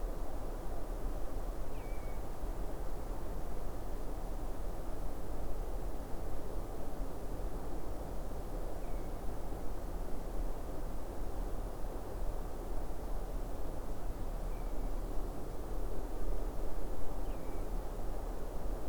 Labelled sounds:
Common Redshank (Tringa totanus)
- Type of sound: nocturnal flight call
- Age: adult
- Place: Kristinelund, Mörbylånga Municipality, Kalmar län, Sweden
- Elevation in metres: 20
- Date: 2022-05-12 23:11